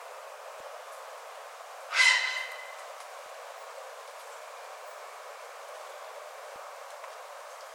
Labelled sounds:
Grey Heron (Ardea cinerea)
- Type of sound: flight call
- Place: tuin Guus, Laplacestraat Amsterdam, Netherlands
- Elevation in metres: 0
- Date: 2021-05-24 00:20